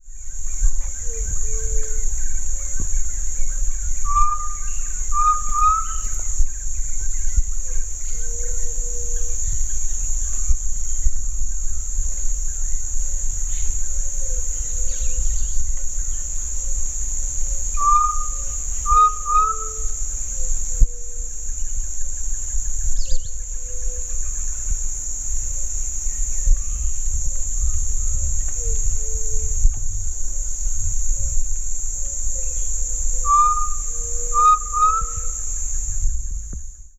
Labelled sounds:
Undulated Tinamou (Crypturellus undulatus)
- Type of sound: song
- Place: Rio Claro region, Poconé, Mato Grosso, Brazil
- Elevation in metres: 120
- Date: 2009-05-12